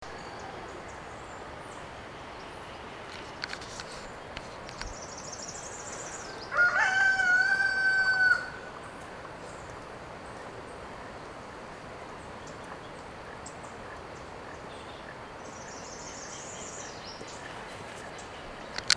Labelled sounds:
Rufous-winged Tanager (Tangara lavinia)
- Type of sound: call, song
- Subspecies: cara
- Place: Montaña de Agalta, Sector El Murmullo-Las Delicias, Departamento de Olancho, Honduras
- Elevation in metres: 1600
- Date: 2018-02-25 08:00